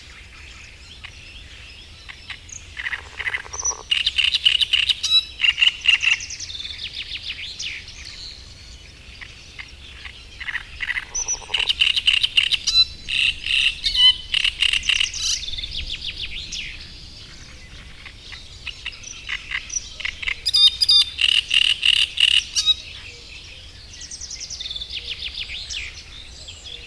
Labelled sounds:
Marsh Frog (Pelophylax ridibundus)
- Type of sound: advertisement call